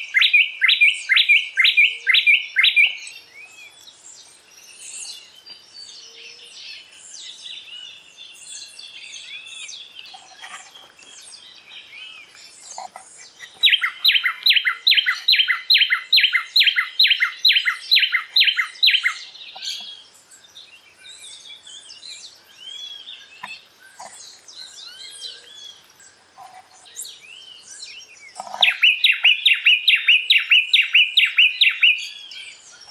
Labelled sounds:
Buff-breasted Wren (Cantorchilus leucotis)
- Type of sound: song